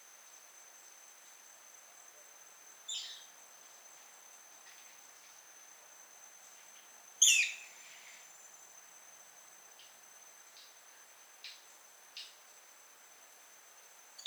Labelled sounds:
Golden-collared Manakin (Manacus vitellinus)